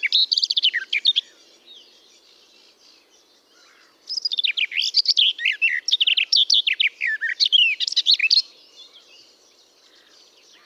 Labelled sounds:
Garden Warbler (Sylvia borin)
- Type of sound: song